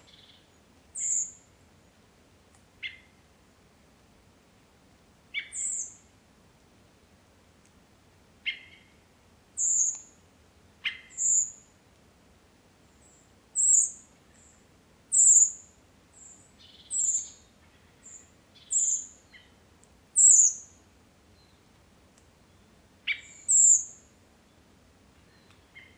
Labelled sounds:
Redwing (Turdus iliacus)